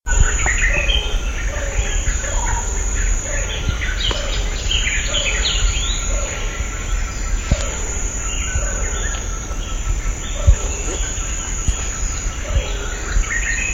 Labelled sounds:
Great Blue Turaco (Corythaeola cristata)
- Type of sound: call
- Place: Semuliki NP, Bundibugyo, Western Region, Uganda
- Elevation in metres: 700
- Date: 2010-07-06 08:30